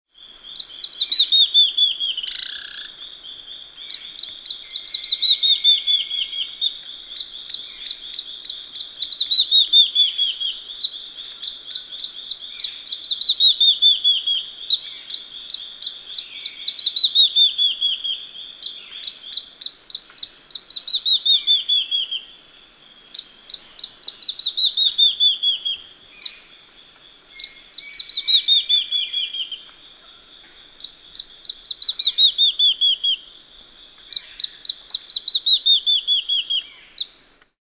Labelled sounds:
Short-billed Leaftosser (Sclerurus rufigularis)
- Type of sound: Song
- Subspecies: brunnescens
- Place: Ecuador Yasuní Research Station, Parque Nacional Yasuní, Orellana, Ecuador
- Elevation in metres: 280
- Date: 2011-01-12 16:20